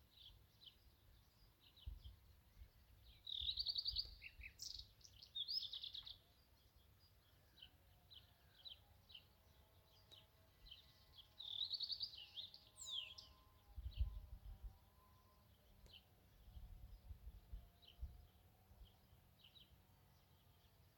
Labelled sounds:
Common Redstart (Phoenicurus phoenicurus)